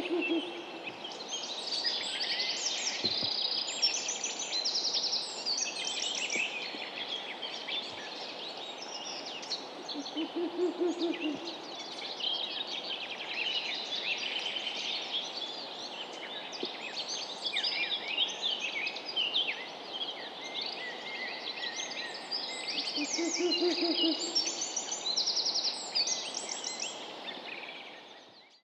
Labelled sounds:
Ural Owl (Strix uralensis)
- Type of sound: song